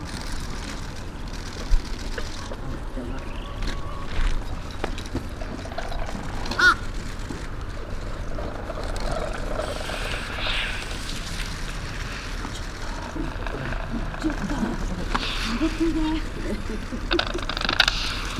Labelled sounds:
Red-crowned Crane (Grus japonensis)
- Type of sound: alarm call, call
- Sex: female, male
- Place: Kushiro, Japan
- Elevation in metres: 40
- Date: 2008-02-25 14:30
- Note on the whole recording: Sound atmosphere at the Akan International Crane Centre ... adults and juveniles ... the youngsters making the whistling sound ... lots of background noise ... parabolic reflector ... at this point an attendant has walked into the arena ... literally ... dumped two buckets of live fish on the ground ... at this point the local white-tailed eagles barrel in at zero height ... slide their talons on the ice ... grab the fish and power out ... the crane adults start alarm calling on every approach ... the juveniles also join in ... after round about 01:45 you can hear the eagles sliding through